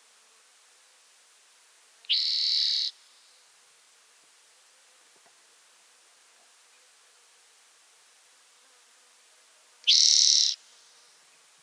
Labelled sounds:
Spotted Towhee (Pipilo maculatus)
- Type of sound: song